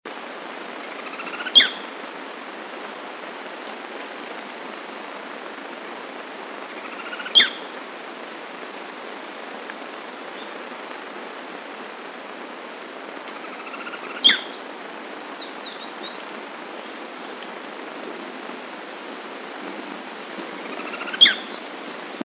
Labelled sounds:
Greyish Mourner (Rhytipterna simplex)
- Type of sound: song
- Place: Santa Teresa, Espirito Santo, Brazil
- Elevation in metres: 650